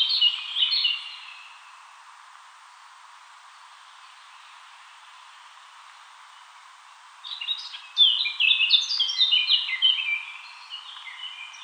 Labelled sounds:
Eurasian Blackcap (Sylvia atricapilla)
- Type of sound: song